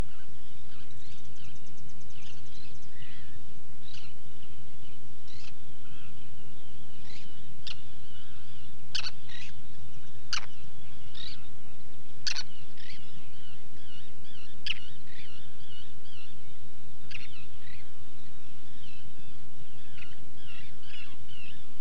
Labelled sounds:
Roseate Tern (Sterna dougallii)
- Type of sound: flight call
- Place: Carne, Wexford, County Wexford, Ireland
- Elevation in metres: 0
- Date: 2022-07-14 07:00